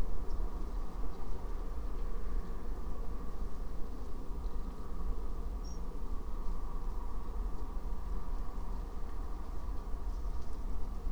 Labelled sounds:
Spotted Flycatcher (Muscicapa striata)
- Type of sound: nocturnal flight call
- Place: Rosslare Harbour, Wexford, County Wexford, Ireland
- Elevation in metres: 20
- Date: 2023-08-23 23:00